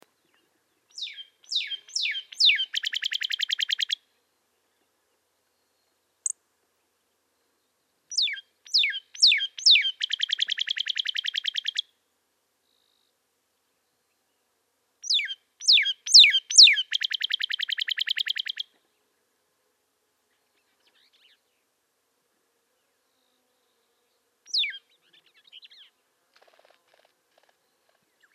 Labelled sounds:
Northern Cardinal (Cardinalis cardinalis)
- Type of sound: song
- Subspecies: superbus
- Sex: male
- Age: adult
- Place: Round Valley, Chiricahua Mountains, Cochise Co., Arizona, United States
- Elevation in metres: 1300
- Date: 2020-04-06 08:15
- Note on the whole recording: male singing from an exposed perch 2 m up on top of a dead branch in desert scrub; sang briefly from any one spot, moving 150 m along a wash, with more sections after intervals shortened at 0:28 and 1:00; brief Pyrrhuloxia song at 0:28; flying at 0:26 (wingbeats)